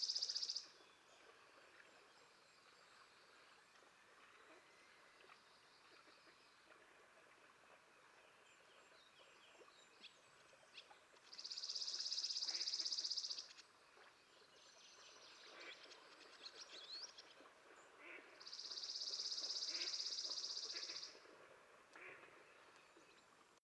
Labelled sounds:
Chipping Sparrow (Spizella passerina)
- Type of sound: song